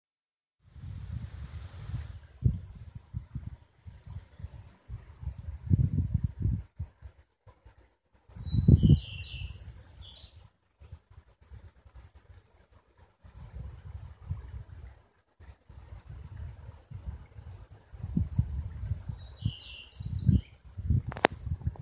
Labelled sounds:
Common Redstart (Phoenicurus phoenicurus)
- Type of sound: song
- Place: Vallès Oriental, Barcelona, Catalunya, Spain
- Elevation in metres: 1100
- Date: 2017-07-07 12:30